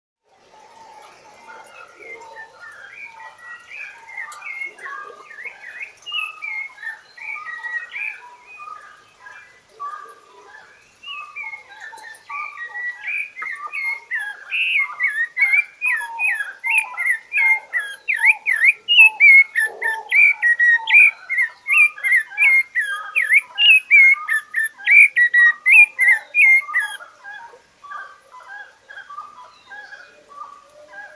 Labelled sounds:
Rufous-bellied Thrush (Turdus rufiventris)
- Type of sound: song
- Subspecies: rufiventris
- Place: Balneário Santo Antônio, Laranjal, Pelotas, Rio Grande do Sul, Brazil
- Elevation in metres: 10
- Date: 2015-10-03 05:30